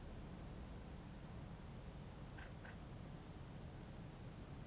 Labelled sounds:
Common Moorhen (Gallinula chloropus)
- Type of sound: flight call
- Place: Arnhem, Arnhem, Gelderland, Netherlands
- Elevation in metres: 10
- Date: 2015-09-26 04:00